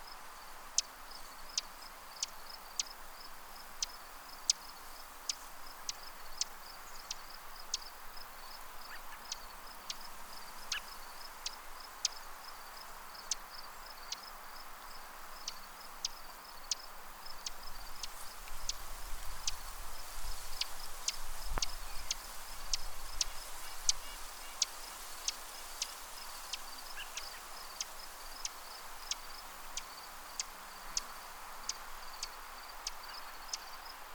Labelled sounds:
Lincoln's Sparrow (Melospiza lincolnii)
- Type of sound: perched Recorded on a Marantz PMD661 recorder using a Sennheiser ME66 microphone. playback-used:no